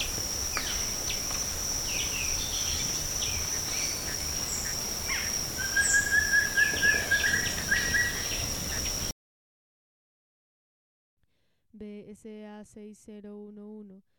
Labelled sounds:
Wing-barred Piprites (Piprites chloris)